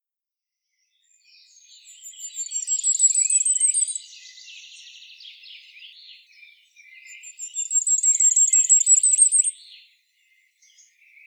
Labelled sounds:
Common Firecrest (Regulus ignicapilla)
- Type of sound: song
- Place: Pivitsheide, Detmold, Nordrhein-Westfalen, Germany
- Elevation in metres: 170
- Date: 2016-05-27 10:20